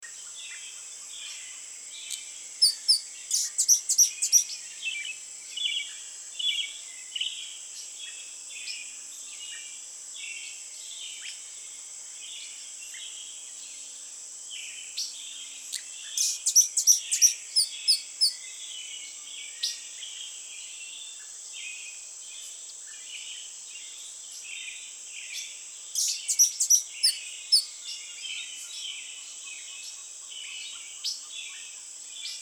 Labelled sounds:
Golden-tailed Sapphire (Chrysuronia oenone)
- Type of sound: song
- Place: Amazonia Lodge, Manu, Madre de Dios, Peru
- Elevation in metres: 480
- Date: 2016-12-27